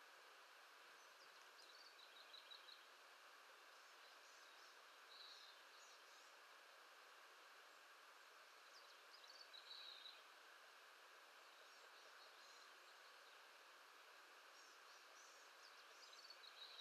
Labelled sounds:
Eared Quetzal (Euptilotis neoxenus)